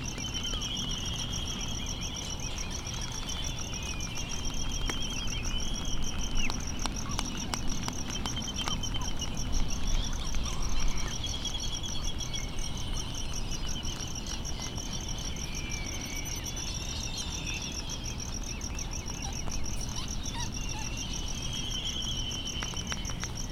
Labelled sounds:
Laysan Albatross (Phoebastria immutabilis)